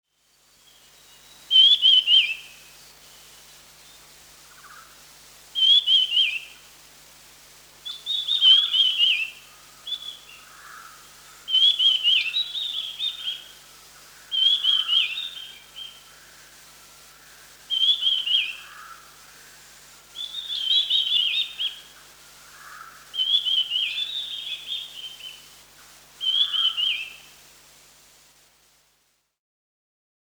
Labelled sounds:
Mountain Wren-Babbler (Gypsophila crassa)
- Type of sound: song
- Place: Mount Kinabalu, Sabah, Borneo, Malaysia
- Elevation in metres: 1700